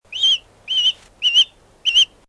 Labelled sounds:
Red-crowned Crane (Grus japonensis)
- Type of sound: call
- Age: juvenile
- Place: Brykin Bor, Spasskiy rayon, Ryazanskaya oblast', Russian Federation
- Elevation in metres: 150
- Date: 2014-06-15 09:00